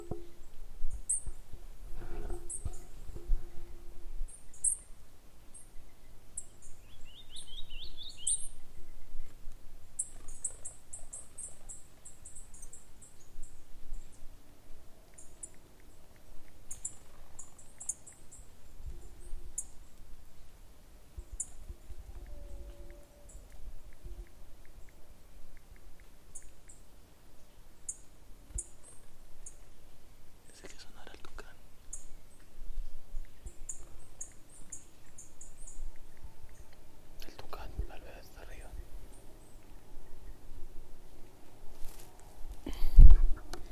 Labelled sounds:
Lacrimose Mountain Tanager (Anisognathus lacrymosus)
- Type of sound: call
- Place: Angostura, Antioquia, Colombia
- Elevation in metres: 2700
- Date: 2016-04-12 08:30
- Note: One breeding pair was seen and heard aboveground on forest edge near a largo block of high andean forest. Recording distance was 10 meters